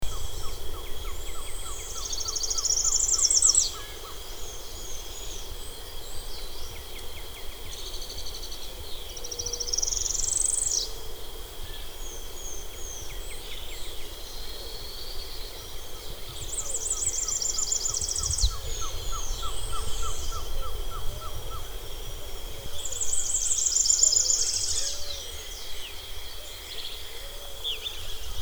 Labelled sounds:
Tropical Parula (Setophaga pitiayumi)
- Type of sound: song
- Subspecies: pitiayumi
- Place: Forestal Belga (Cruce Caballero), San Pedro, Misiones, Argentina
- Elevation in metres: 420
- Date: 2019-10-11 10:00
- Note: BLL514-23 "AVES ARGENTINAS/AOP Inventario Fauna"